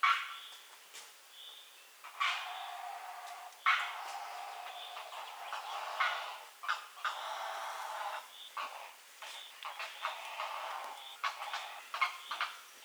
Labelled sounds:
Grey Heron (Ardea cinerea)